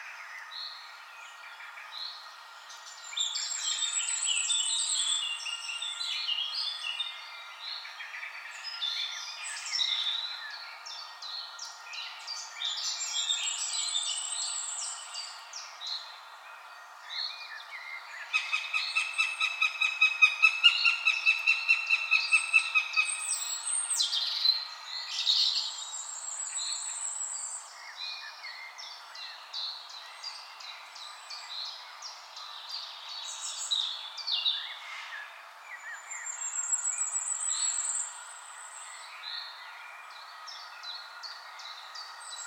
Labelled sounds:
Northern Goshawk (Accipiter gentilis)
- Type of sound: call